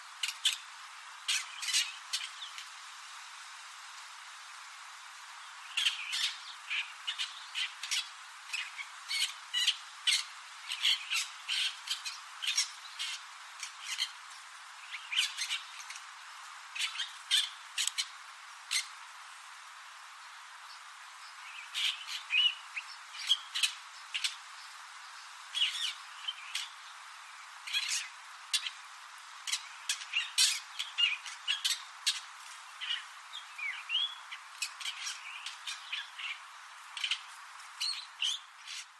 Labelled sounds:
Fork-tailed Drongo (Dicrurus adsimilis)
- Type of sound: song